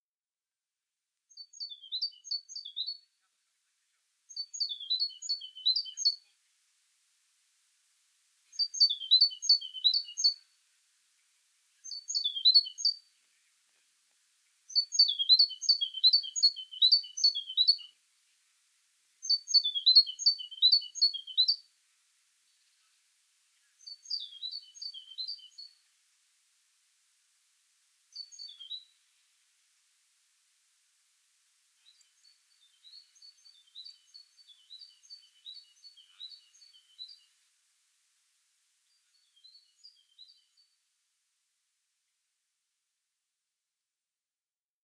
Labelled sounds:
Great Tit (Parus major)
- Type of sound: aberrant, song
- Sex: male
- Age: adult
- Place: Nijmegen, Nijmegen, Gelderland, Netherlands
- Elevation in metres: 30
- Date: 2021-01-14 17:01